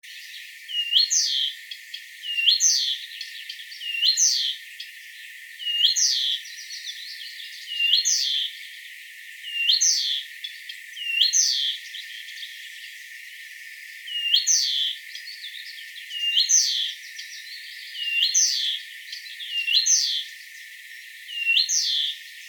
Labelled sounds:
Blyth's Reed Warbler (Acrocephalus dumetorum)
- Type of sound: song
- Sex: male
- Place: Cheboksary, gorod Cheboksary, Республика Чувашская - Чувашия, Russian Federation
- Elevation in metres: 190
- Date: 2014-06-08 10:00